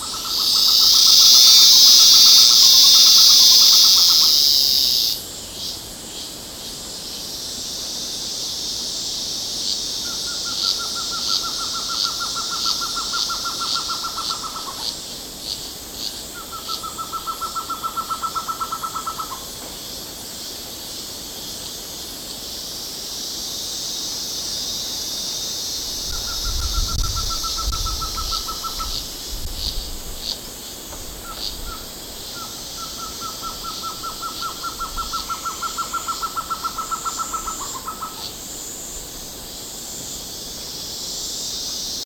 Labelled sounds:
White-tailed Trogon (Trogon chionurus)
- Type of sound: song